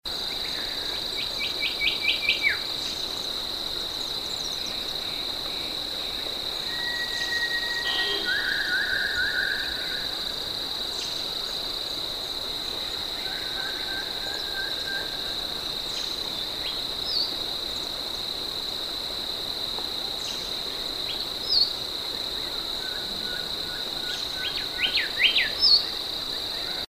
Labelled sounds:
Black-headed Whistler (Pachycephala monacha)
- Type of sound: song
- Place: Anji Valley nr Mt Hagen Enga province, Papua New Guinea
- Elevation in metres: 1800
- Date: 2009-07-08 09:00